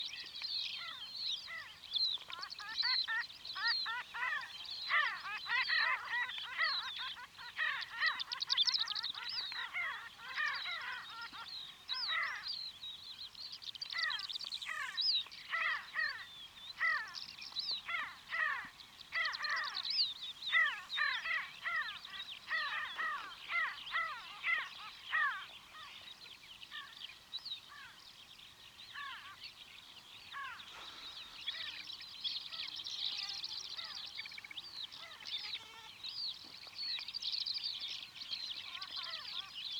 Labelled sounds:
Pin-tailed Sandgrouse (Pterocles alchata)
- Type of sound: alarm call, flight call
- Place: Campo de Belchite (near Codo), Zaragoza, Aragon, Spain
- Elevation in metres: 260
- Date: 2022-05-18 06:00